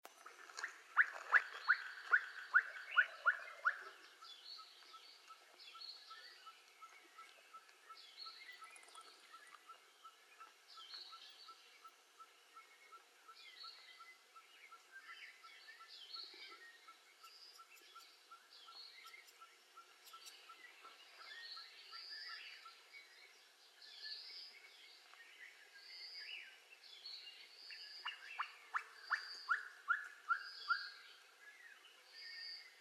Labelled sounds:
Ferruginous Pygmy Owl (Glaucidium brasilianum)
- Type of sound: song
- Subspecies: cactorum
- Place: Cañón Cieneguilla, Alamos, Sonora, MX, Mexico
- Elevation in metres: 400
- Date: 2018-07-22 05:09
- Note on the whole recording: interval shortened at 2:00, the first song after that with a loud rasp at the end